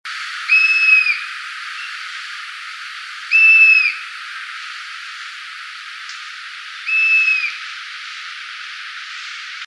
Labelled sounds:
Dusky-capped Flycatcher (Myiarchus tuberculifer)
- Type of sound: call
- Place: Estação Veracel, Porto Seguro, Bahia, Brazil
- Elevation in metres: 80
- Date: 2004-09-13 00:00